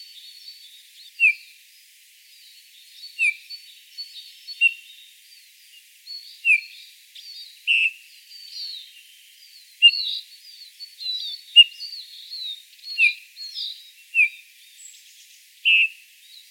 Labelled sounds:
Eurasian Bullfinch (Pyrrhula pyrrhula)